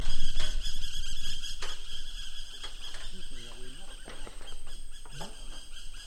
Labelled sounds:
Painted Parakeet (Pyrrhura picta)
- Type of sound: song
- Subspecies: picta
- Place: Canopy Walkway, Iwokrama Reserve, Guyana
- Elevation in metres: 130
- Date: 2010-03-15 17:05
- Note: natural vocalization in flight